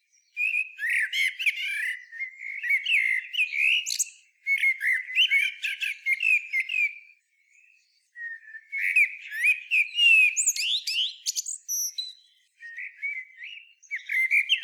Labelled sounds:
Common Blackbird (Turdus merula)
- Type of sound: song